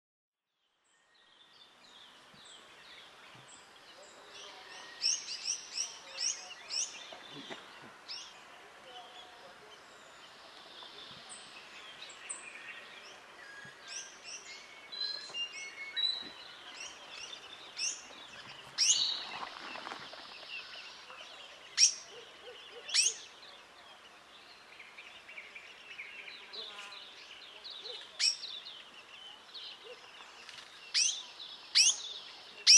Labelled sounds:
Dark-backed Weaver (Ploceus bicolor)
- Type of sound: call
- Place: Xumeni Forest, Kwazulu-Natal, South Africa
- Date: 2014-10-30 09:00